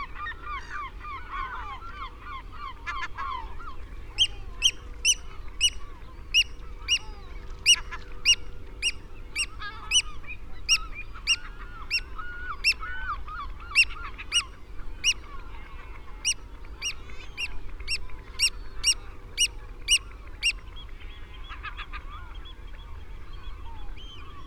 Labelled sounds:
Eurasian Oystercatcher (Haematopus ostralegus)